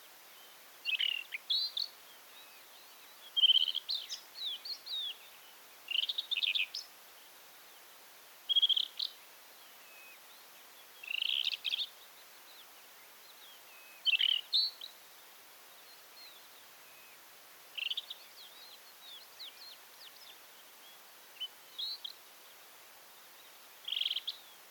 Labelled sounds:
Rufous-tailed Scrub Robin (Cercotrichas galactotes)
- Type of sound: song